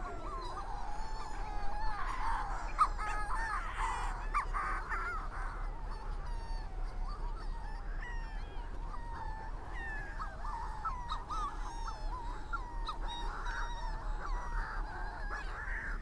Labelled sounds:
Manx Shearwater (Puffinus puffinus)
- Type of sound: call